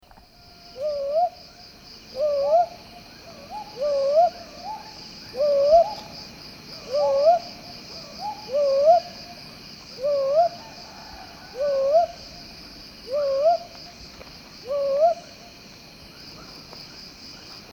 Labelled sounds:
Brown Hawk-Owl (Ninox scutulata)
- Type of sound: duet
- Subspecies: borneensis
- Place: Sabah: Sepilok, Borneo, Malaysia
- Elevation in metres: 30
- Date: 1996-07-24 05:00
- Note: Ref.: Borneo1: 03:36-03:53